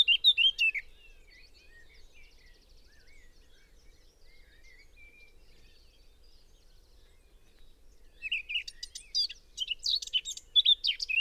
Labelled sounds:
Eurasian Blackcap (Sylvia atricapilla)
- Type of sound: song